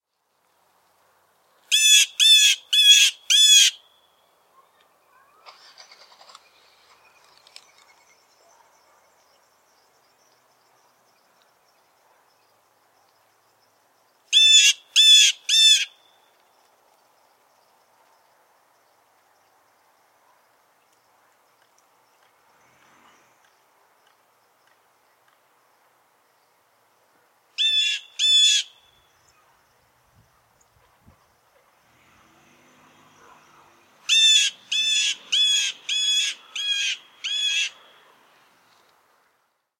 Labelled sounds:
Blue Jay (Cyanocitta cristata)
- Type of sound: call
- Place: Smithfield Cemetery, Cache County, Utah, United States
- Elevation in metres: 1400
- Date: 2012-12-14 13:50
- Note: Typical "jay" calls. Vagrant, out of expected range. Same individual as in XC116372 and XC116373. Natural intervals. More info